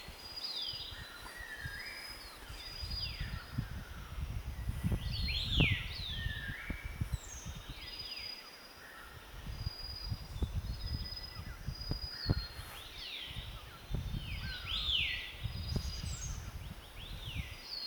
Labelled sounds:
Rusty Laughingthrush (Pterorhinus poecilorhynchus)
- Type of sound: call
- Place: Taiwan, Kaohsiung City
- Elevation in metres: 1300
- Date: 2021-04-15 07:01